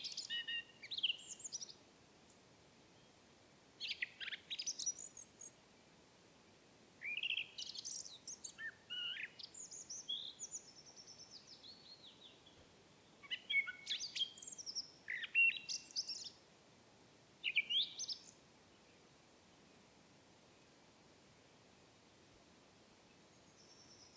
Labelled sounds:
Song Thrush (Turdus philomelos)
- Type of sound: song